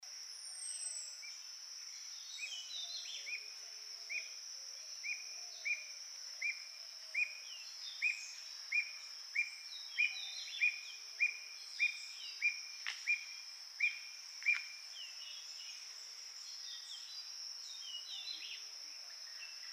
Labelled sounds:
Squirrel Cuckoo (Piaya cayana)
- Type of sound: call, song
- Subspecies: thermophila
- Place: between Jaltenango and Finca Prusia, Chiapas, Mexico
- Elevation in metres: 700
- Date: 2015-03-22 08:42